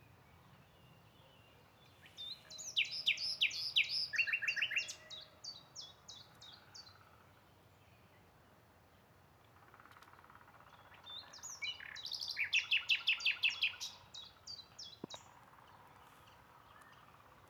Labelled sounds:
Common Nightingale (Luscinia megarhynchos)
- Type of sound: song